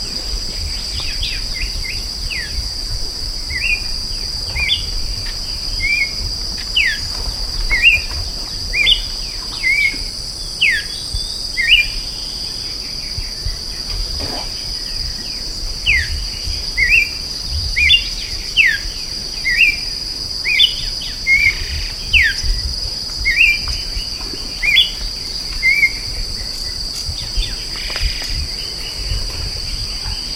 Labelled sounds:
Red-crested Cardinal (Paroaria coronata)
- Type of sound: song
- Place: Pilcomayo, Formosa, Argentina
- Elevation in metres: 80
- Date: 2018-04-17 08:00